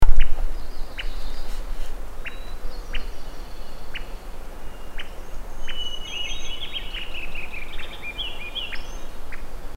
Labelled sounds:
American Three-toed Woodpecker (Picoides dorsalis)
- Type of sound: call
- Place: Stoner Mesa, San Juan NF, Dolores County, Colorado, United States
- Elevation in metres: 3100
- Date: 2016-06-24 17:47
- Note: Typical pik calls. Signal amplified several dB. Spruce-fir woods near trailhead